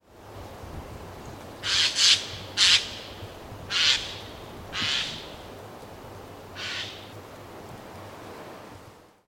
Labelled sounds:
Eurasian Jay (Garrulus glandarius)
- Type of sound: alarm call, flight call
- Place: Alvega (near Ortiga), Abrantes, Santarém, Portugal
- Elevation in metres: 30
- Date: 2021-02-08 13:00